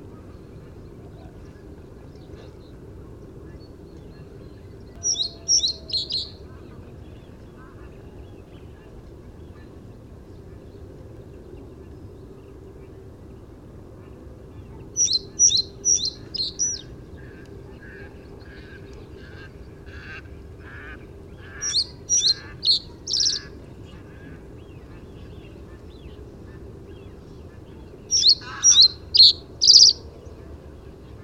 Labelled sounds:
Common Reed Bunting (Emberiza schoeniclus)
- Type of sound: song